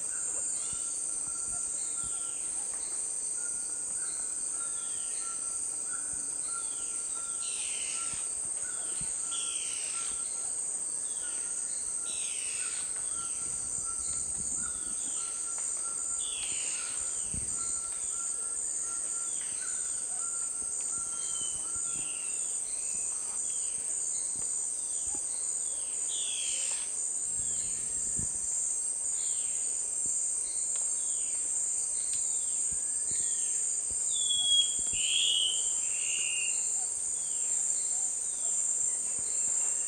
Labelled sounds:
Black-spotted Bare-eye (Phlegopsis nigromaculata)